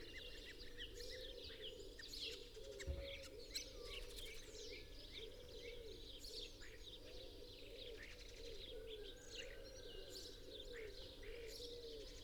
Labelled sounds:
Common Starling (Sturnus vulgaris)
- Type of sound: call